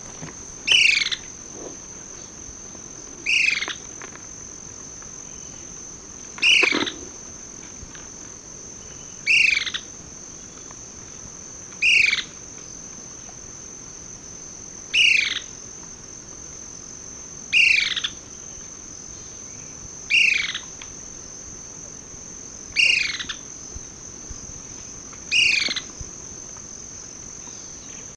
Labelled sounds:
Streak-headed Woodcreeper (Lepidocolaptes souleyetii)
- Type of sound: call